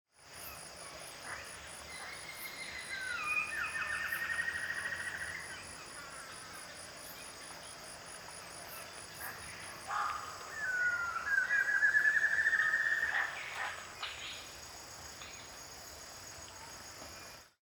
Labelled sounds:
Common Paradise Kingfisher (Tanysiptera galatea)
- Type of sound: song
- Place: Saporkren, Waigeo Selatan, Kabupaten Raja Ampat, Papua Barat, Indonesia
- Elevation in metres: 200
- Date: 2019-08-26 16:00